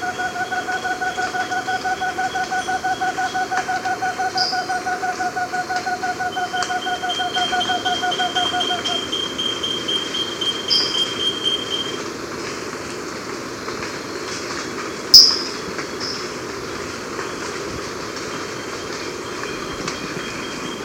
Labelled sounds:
Rufescent Screech Owl (Megascops ingens)
- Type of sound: song